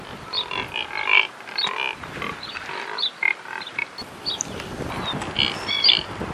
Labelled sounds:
Neotropic Cormorant (Nannopterum brasilianum)
- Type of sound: song
- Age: adult
- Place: Rio Grande, Rio Grande do Sul, Brazil
- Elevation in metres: 10
- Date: 2021-11-11 9:15